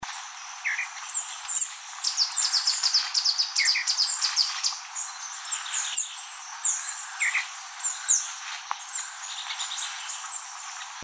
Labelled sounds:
Green-headed Tanager (Tangara seledon)
- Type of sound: flight call
- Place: Folha Seca, Ubatuba, São Paulo, Brazil
- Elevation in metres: 120
- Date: 2012-01-06 09:30